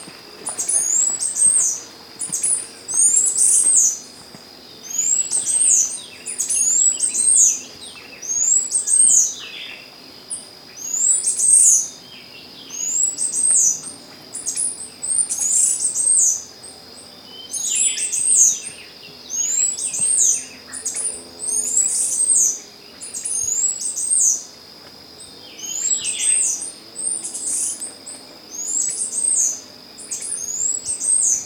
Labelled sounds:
Black-headed Brushfinch (Arremon atricapillus)
- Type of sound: call
- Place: La Vega, Cundinamarca, Colombia
- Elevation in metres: 1300
- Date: 2021-12-13 10:00